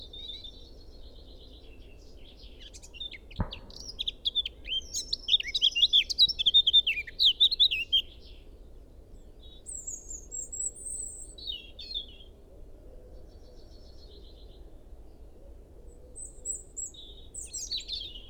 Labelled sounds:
Eurasian Blackcap (Sylvia atricapilla)
- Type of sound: song
- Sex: male
- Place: Ryedale District (near West Heslerton), North Yorkshire, England, United Kingdom
- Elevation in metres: 170
- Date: 2015-04-21 07:50